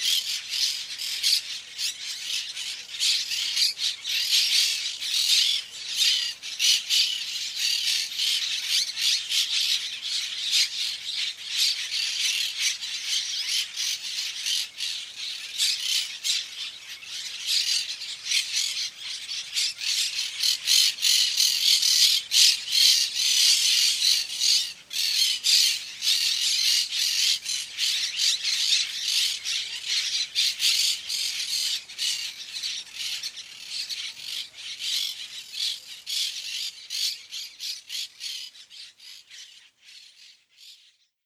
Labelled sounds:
Monk Parakeet (Myiopsitta monachus)
- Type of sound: call